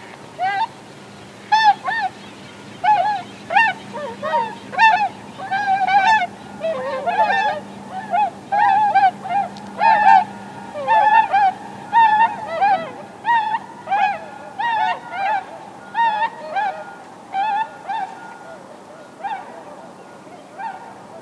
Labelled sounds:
Tundra Swan (Cygnus columbianus)